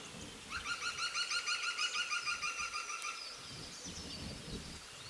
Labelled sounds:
European Green Woodpecker (Picus viridis)
- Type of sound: call
- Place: Bielefeld, Sieben Hügel (near Bielefeld), Detmold, Nordrhein-Westfalen, Germany
- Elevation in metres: 140
- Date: 2021-03-21 06:00